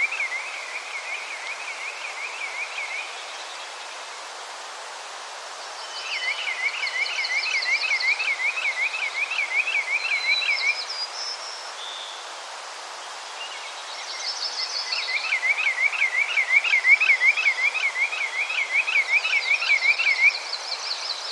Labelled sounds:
Greater Yellowlegs (Tringa melanoleuca)
- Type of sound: song